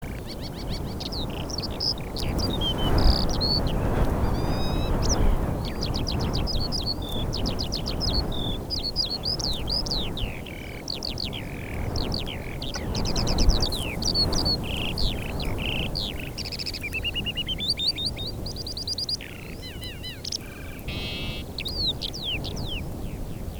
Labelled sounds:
Eurasian Skylark (Alauda arvensis)
- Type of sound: song
- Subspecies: cantarella
- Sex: male
- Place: Khromtau District, Aktobe, Kazakhstan
- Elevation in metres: 260
- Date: 2014-04-28 09:30
- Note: Редькин Я.А. Туркестанский нагорный полевой жаворонок: систематическое положение и номенклатура // Орнитологический вестник Казахстана и Средней Азии. - Вып. 1. - Алматы: MOO - СОПК - АСБК, 2012.С.48-50